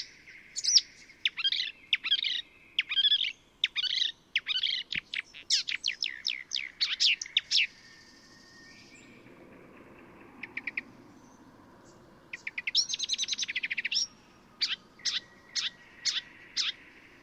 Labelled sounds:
Marsh Warbler (Acrocephalus palustris)
- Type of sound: Song